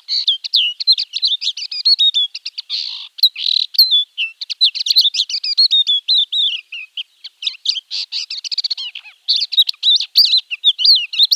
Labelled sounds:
Thekla's Lark (Galerida theklae)